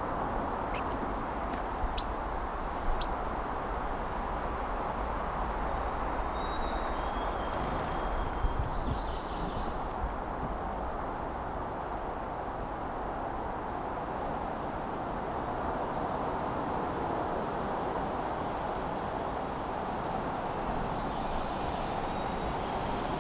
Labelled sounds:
White-throated Sparrow (Zonotrichia albicollis)
- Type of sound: song